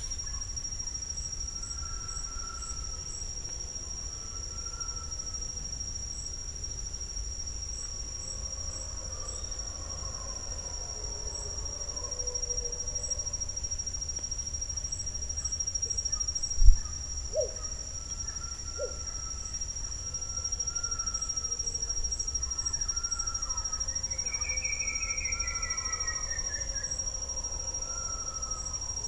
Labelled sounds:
Mottled Owl (Strix virgata)
- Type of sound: song